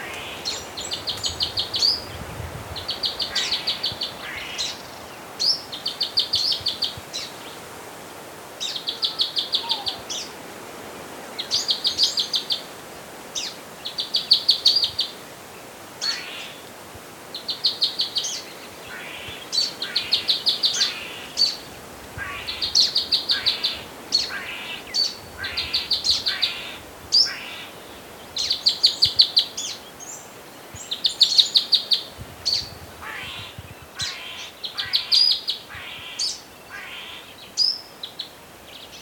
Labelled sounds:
Chaco Earthcreeper (Tarphonomus certhioides)
- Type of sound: call
- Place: Blumental, Teniente Primero Manuel Irala Fernández, Presidente Hayes, Paraguay
- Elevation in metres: 110
- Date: 2014-09-21 08:30